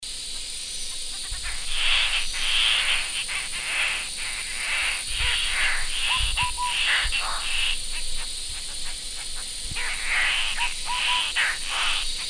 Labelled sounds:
Fluffy-backed Tit-Babbler (Macronus ptilosus)
- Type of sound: song
- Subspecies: reclusus
- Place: Kubah National Park, entrance road, Sarawak, Malaysia
- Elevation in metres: 240
- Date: 2014-02-16 11:37
- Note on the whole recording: Pair in response to playback